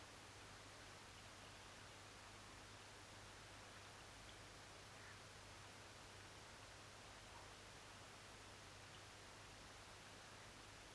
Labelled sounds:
Grey Heron (Ardea cinerea)
- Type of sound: nocturnal flight call